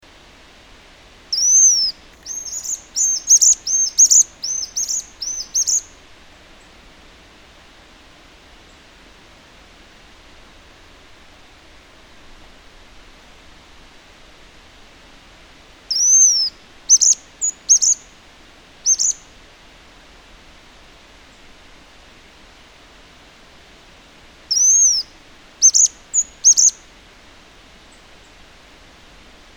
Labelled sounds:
Slaty-backed Chat-Tyrant (Ochthoeca cinnamomeiventris)
- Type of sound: song
- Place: RNA El Colibrí del Sol, Páramo de Frontino, Antioquia, Colombia
- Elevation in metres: 2250
- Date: 2011-06-21 08:00
- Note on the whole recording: response to playback from a pair of birds